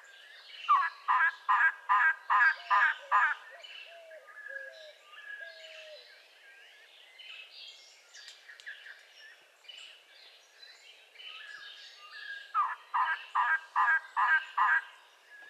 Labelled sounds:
Elegant Trogon (Trogon elegans)
- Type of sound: song